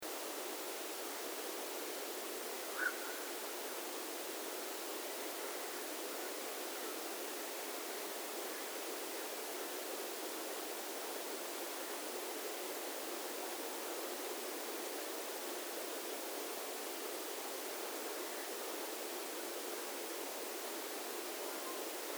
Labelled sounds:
Black-crowned Night Heron (Nycticorax nycticorax)
- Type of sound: call, flight call, nocturnal flight call
- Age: adult
- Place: Mortel, Mook en Middelaar, Limburg, Netherlands
- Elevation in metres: 20
- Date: 2021-06-11 02:12